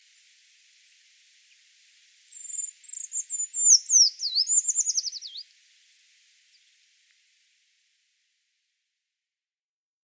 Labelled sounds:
Eurasian Treecreeper (Certhia familiaris)
- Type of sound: song
- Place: Grünenbergpass, Bern, Switzerland
- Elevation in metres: 1600
- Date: 2016-12-27 08:00